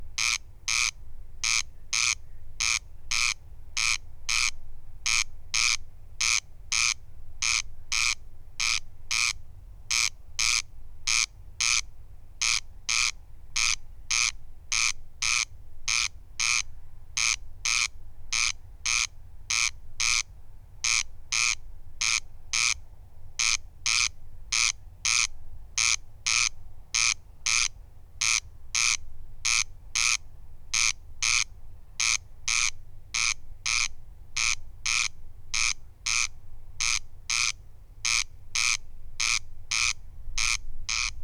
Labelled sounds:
Corn Crake (Crex crex)
- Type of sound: song
- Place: Saint-Vigor-d'Ymonville, Seine-Maritime, Normandie, France
- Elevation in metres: 0
- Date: 2018-06-18 01:30
- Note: recording not modified